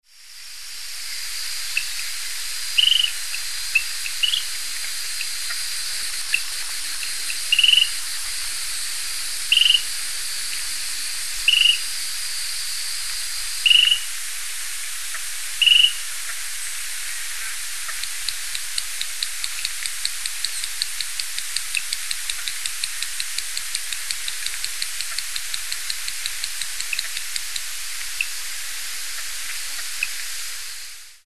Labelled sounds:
Eared Pygmy Tyrant (Myiornis auricularis)
- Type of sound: song
- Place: PP Cruce Caballero, Misiones, Argentina
- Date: 1989-12-14